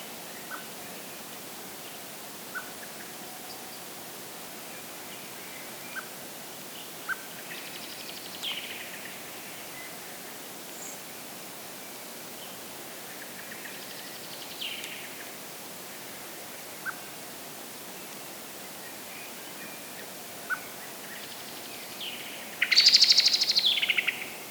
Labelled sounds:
Common Blackbird (Turdus merula)
- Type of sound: call
- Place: Gemeinde Dünserberg (near Dünserberg), Feldkirch, Vorarlberg, Austria
- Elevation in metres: 1400
- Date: 2021-03-02 18:10